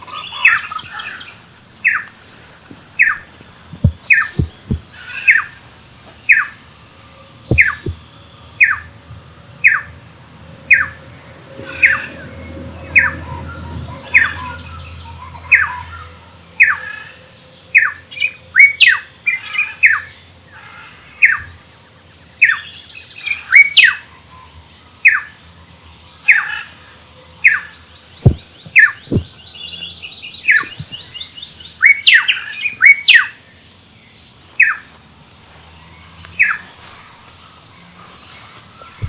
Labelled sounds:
Rosy Thrush-tanager (Rhodinocichla rosea)